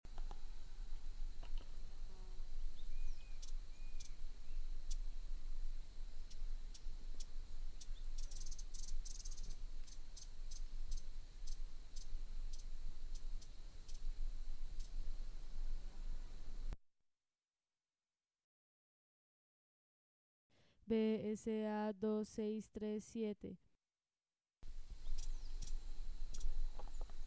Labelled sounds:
Chiribiquete Emerald (Chlorostilbon olivaresi)
- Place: PNN Chiribiquete, río Mesay Puerto abeja, Colombia
- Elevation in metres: 350
- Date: 1999-01-06